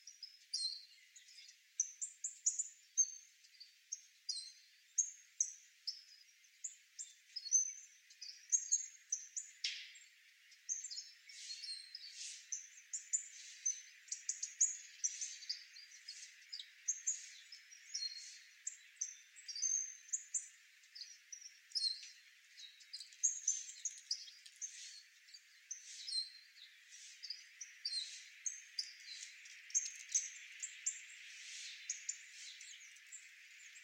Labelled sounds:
Hawfinch (Coccothraustes coccothraustes)
- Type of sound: call, song
- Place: Osijek, Općina Osijek, Osječko-baranjska županija, Croatia
- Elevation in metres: 90
- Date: 2022-02-11 12:00